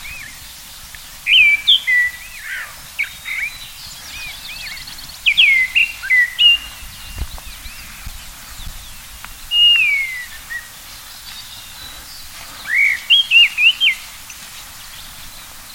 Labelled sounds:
Chinese Thrush (Turdus mupinensis)
- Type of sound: song
- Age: adult
- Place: Erlangshan, Sichuan, China
- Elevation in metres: 2900
- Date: 2016-06-07 09:00